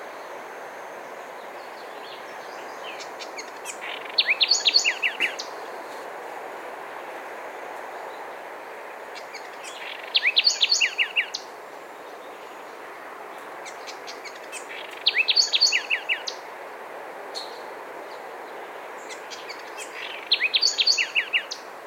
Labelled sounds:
House Wren (Troglodytes aedon)